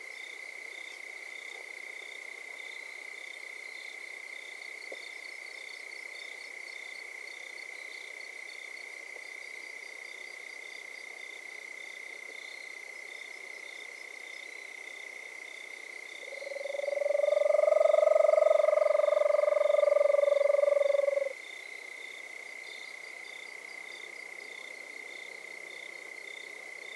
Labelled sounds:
Eastern Screech Owl (Megascops asio)
- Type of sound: song